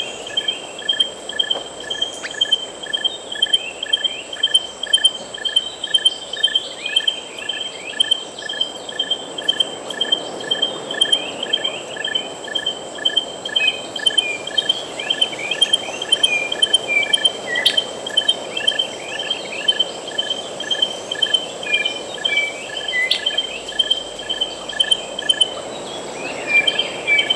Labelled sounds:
Stierling's Wren-Warbler (Calamonastes stierlingi)
- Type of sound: song